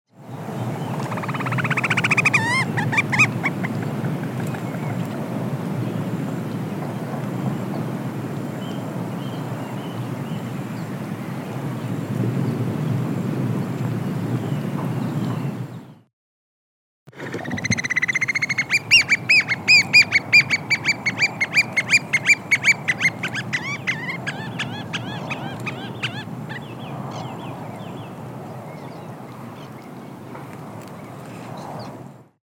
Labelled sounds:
Variable Oystercatcher (Haematopus unicolor)
- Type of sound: call
- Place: Mangawhai, Kaipara District, Northland, New Zealand
- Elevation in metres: 10
- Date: 2018-11-29 11:00
- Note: Natural vocalizations from one of a trio of birds that performed a territorial dispute, including bumping chests and raising tails with wings flared, on shellbank beach along estuary edge, tide out